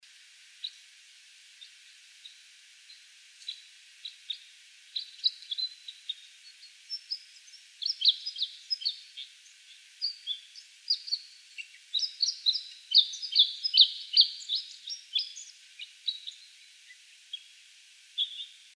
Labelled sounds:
Red Crossbill (Loxia curvirostra)
- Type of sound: aberrant, call
- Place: Svista, Vallentuna Municipality, Stockholms län, Sweden
- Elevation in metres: 20
- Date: 2021-10-31 06:00
- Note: Red crossbill, type N4, resting, chittering. Automatic recording. Telinga Pro PIP4 + Zoom H4n pro